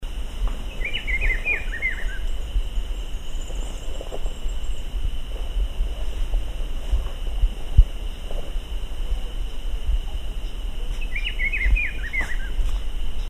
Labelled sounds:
Black-billed Peppershrike (Cyclarhis nigrirostris)
- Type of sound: song
- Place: RNA Arrierito Antioqueño, Anorí, Antioquia, Colombia
- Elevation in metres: 1840
- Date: 2007-06-28 06:45